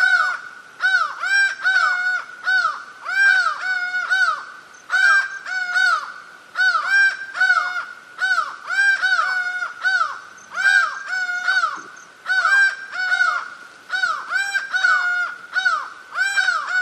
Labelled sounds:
Laughing Falcon (Herpetotheres cachinnans)